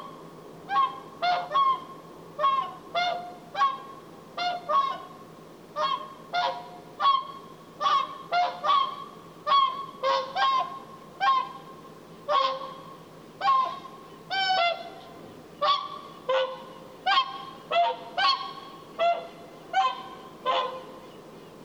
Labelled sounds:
Whooper Swan (Cygnus cygnus)
- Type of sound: nocturnal flight call